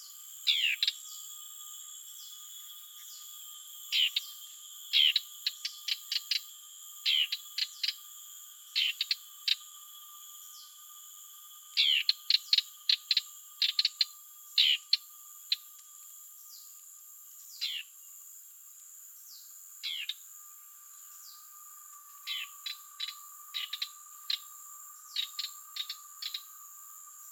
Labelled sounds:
Moustached Wren (Pheugopedius genibarbis)
- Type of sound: call
- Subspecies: juruanus
- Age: adult
- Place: Hamburgo, Riberalta, Beni, Bolivia
- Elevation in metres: 130
- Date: 2023-10-18 18:19
- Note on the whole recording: not seen; calling from low in thickets in a light gap in varzea